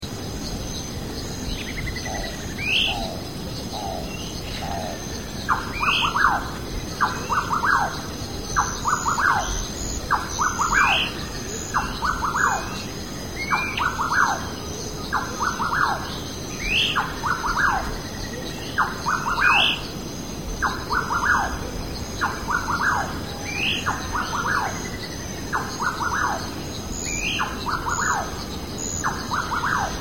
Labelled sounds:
Rufous Nightjar (Antrostomus rufus)
- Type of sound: Song with introductory calls
- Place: Botanical garden of Santa Cruz, Santa Cruz, Bolivia
- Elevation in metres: 350
- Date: 1995-10-28 5:15
- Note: Already a bit lighter